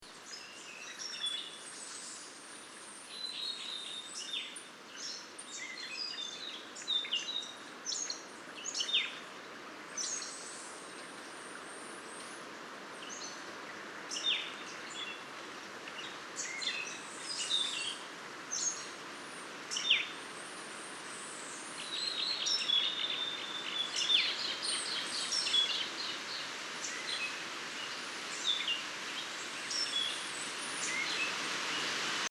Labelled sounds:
Large-footed Finch (Pezopetes capitalis)
- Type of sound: song
- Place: Sendero los Quetzales (Cerro Punta side), Panama
- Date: 2015-03-02 8:00